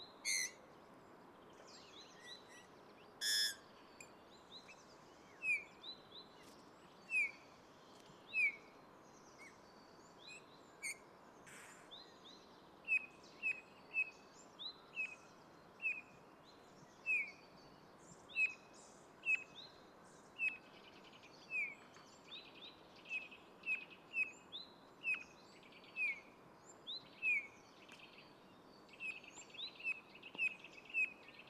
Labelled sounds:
Eurasian Bullfinch (Pyrrhula pyrrhula)
- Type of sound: song